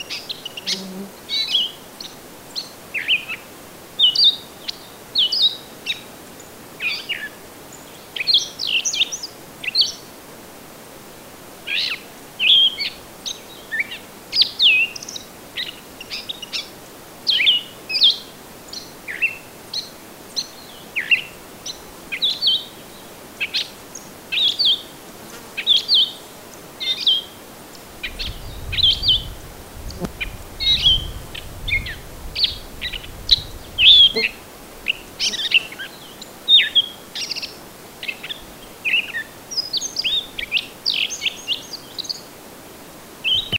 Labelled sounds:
Grey Catbird (Dumetella carolinensis)
- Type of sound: song